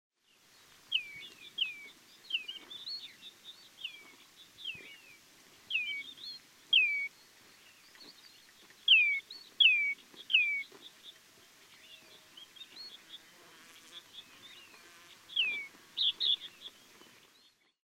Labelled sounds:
Fülleborn's Longclaw (Macronyx fuelleborni)
- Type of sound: song
- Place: Minyanya plain, North-western province, Zambia
- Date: 2019-09-25 06:00